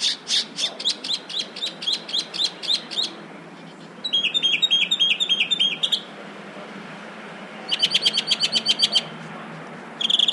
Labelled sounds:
Northern Mockingbird (Mimus polyglottos)
- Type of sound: song